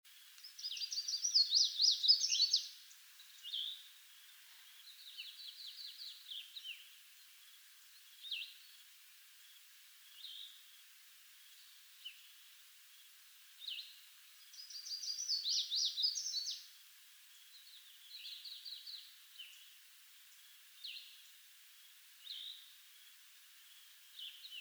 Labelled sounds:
Red-faced Warbler (Cardellina rubrifrons)
- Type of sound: song
- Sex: male
- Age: adult
- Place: Rucker Canyon, Chiricahua Mountains, United States
- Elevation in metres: 1900
- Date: 2020-06-03 07:26
- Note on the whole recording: singing from medium height in oaks and pines; interval shortened at 2:11 to remove a partial annotation; interval altered at 3:45 to add more, singing from 7-12 m up in Silverleaf Oaks, Douglas Firs, and Arizona Cypresses, moving away; individual no 1 of 2 recorded on this date